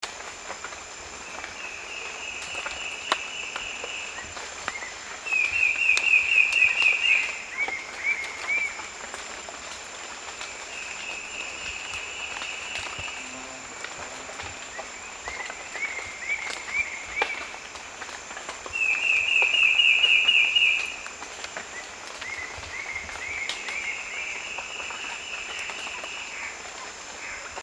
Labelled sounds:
Sooty Antbird (Percnostola fortis)
- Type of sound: song
- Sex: male
- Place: Rio Chandless - Parque Estadual Chandless, Manoel Urbano - Acre, Brazil
- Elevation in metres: 180
- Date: 2019-05-07 07:00